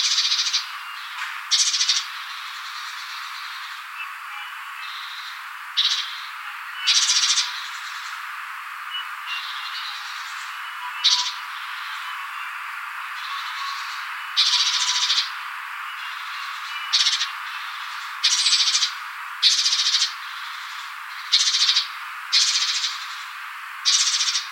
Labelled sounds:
Great Tit (Parus major)
- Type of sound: alarm call